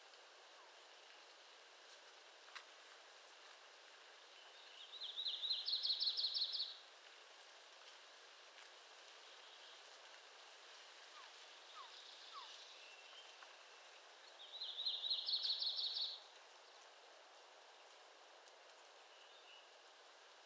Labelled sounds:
Mountain Trogon (Trogon mexicanus)